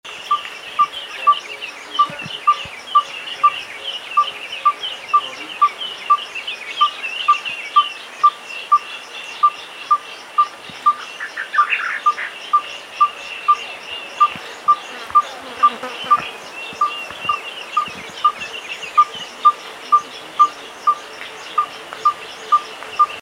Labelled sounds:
Yellow-rumped Tinkerbird (Pogoniulus bilineatus)
- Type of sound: song
- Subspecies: leucolaimus
- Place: Kakum NP (Akwaaba), Ghana
- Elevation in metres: 120
- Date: 2016-04-07